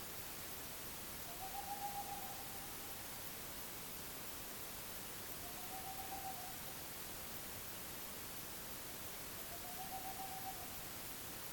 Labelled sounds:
Boreal Owl (Aegolius funereus)